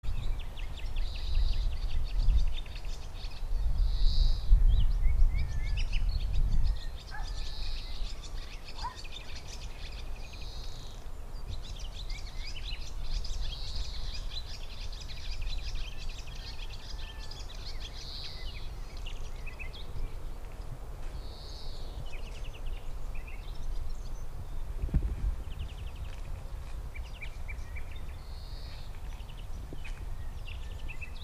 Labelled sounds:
Barn Swallow (Hirundo rustica)
- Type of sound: song
- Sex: male
- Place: lora del río, sevilla, andalucía, Spain
- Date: 2014-04-19
- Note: Mediterranean mixed forest with Olea Europaea, Pinus Pinea and Quercus Spp, with bush of Cistus Spp., Mirtus comunis and another species. Bosque mediterráneo de pinos, olivos y encinas mezclado con matorral de jara, mirto y otras especies